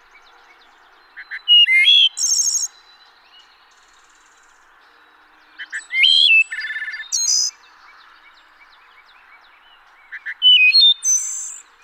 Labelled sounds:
Wood Thrush (Hylocichla mustelina)
- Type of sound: song